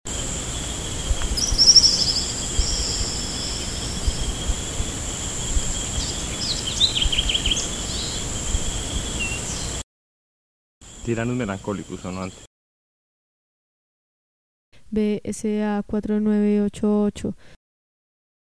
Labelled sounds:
Tropical Kingbird (Tyrannus melancholicus)
- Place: Isla de Tierra Bomba, Colombia
- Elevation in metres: 100
- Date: 1996-01-08